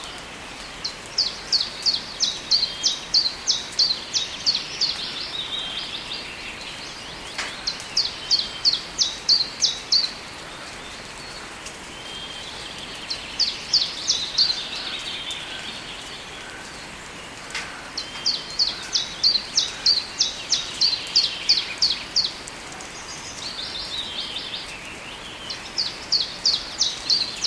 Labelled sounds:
Common Chiffchaff (Phylloscopus collybita)
- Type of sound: song